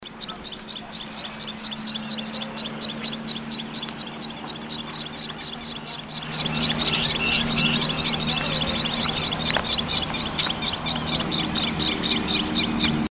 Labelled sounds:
Plain Prinia (Prinia inornata)
- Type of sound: call
- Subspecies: herberti
- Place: Kaeng Krachan National Park Head Quarters, Phetchaburi, Thailand
- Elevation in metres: 100
- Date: 2012-01-26